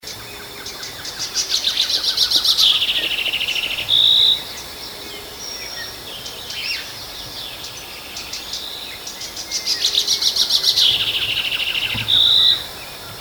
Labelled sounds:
Cone-billed Tanager (Conothraupis mesoleuca)
- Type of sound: song
- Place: Emas National Park, Goias state, Brazil
- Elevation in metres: 773
- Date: 2009-09-15 08:05